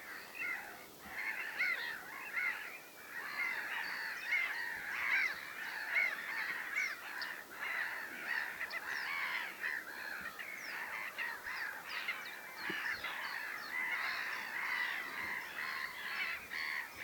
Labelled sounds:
Black-headed Gull (Chroicocephalus ridibundus)
- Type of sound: flight call